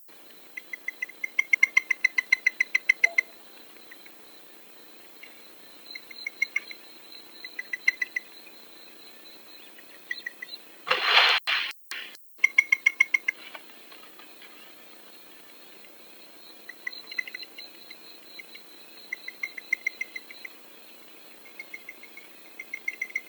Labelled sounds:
Crested Honey Buzzard (Pernis ptilorhynchus)
- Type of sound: call
- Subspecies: orientalis
- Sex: female
- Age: adult
- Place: Northern Taiwan, Taiwan
- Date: 2021-07-07 08:20